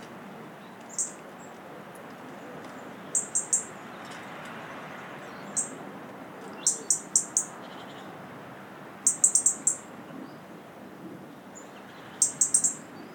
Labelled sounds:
European Robin (Erithacus rubecula)
- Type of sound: call